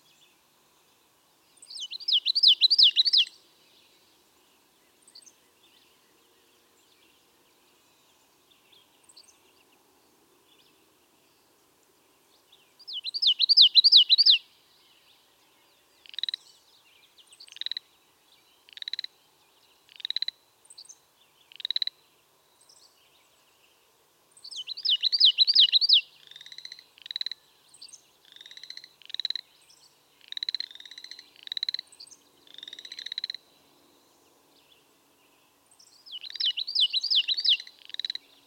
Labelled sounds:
Common Yellowthroat (Geothlypis trichas)
- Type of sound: song